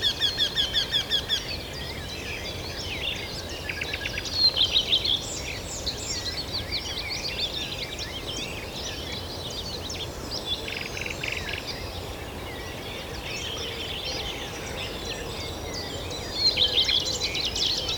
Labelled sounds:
Eurasian Wryneck (Jynx torquilla)
- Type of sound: song